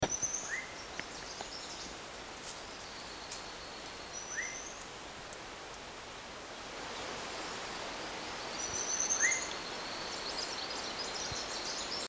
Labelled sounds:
Pollen's Vanga (Xenopirostris polleni)
- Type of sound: song
- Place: Ranomafana National Park, Madagascar
- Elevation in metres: 950
- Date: 1993-10-23